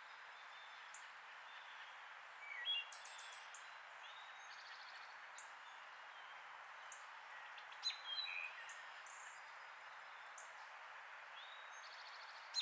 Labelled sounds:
Wood Thrush (Hylocichla mustelina)
- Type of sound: song